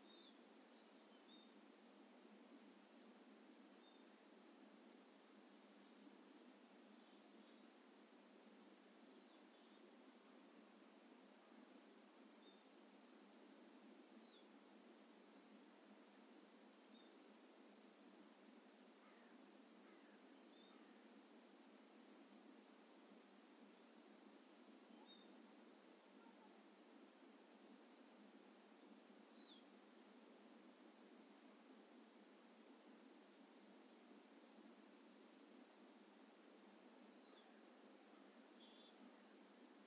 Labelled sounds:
Eurasian Siskin (Spinus spinus)
- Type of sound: call